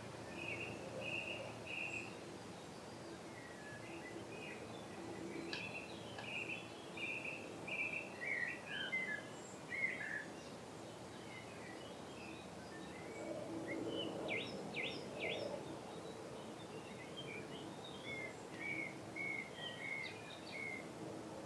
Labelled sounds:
Common Chaffinch (Fringilla coelebs)
- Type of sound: call